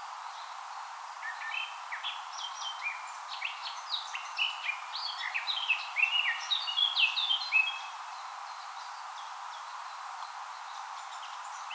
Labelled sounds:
Eurasian Blackcap (Sylvia atricapilla)
- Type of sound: song